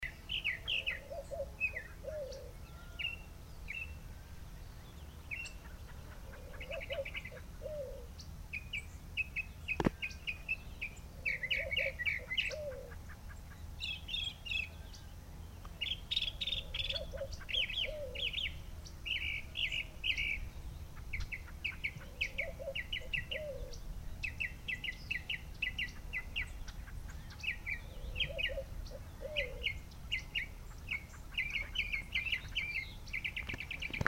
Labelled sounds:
Tropical Mockingbird (Mimus gilvus)
- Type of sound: song
- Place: Laguna Villa Royal, Caserío La Paz, Honduras
- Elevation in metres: 1000
- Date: 2015-11-01 07:00